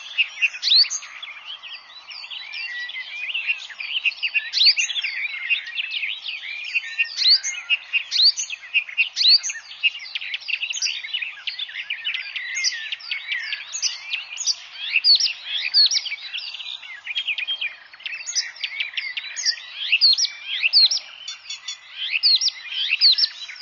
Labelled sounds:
Blyth's Reed Warbler (Acrocephalus dumetorum)